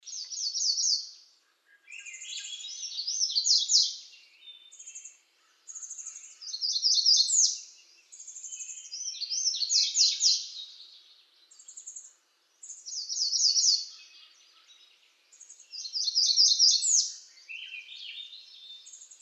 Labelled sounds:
American Redstart (Setophaga ruticilla)
- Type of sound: song
- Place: Tyhee Lake Provincial Park, near Telkwa, British Columbia, Canada
- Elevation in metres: 500
- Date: 2014-06-22 04:41